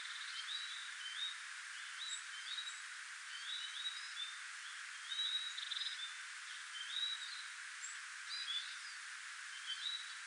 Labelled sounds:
Eurasian Siskin (Spinus spinus)